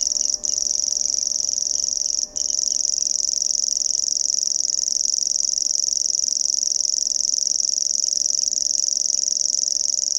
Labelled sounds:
Common Grasshopper Warbler (Locustella naevia)
- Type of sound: song